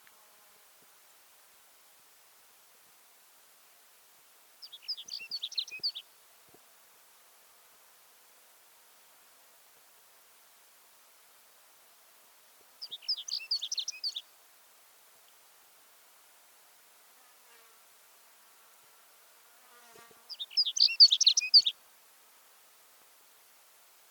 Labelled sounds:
Bell's Sparrow (Artemisiospiza belli)
- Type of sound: song